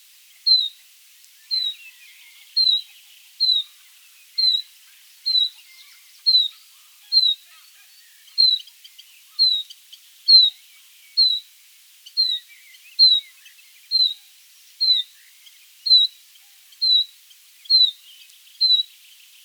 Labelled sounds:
Mountain Chiffchaff (Phylloscopus sindianus)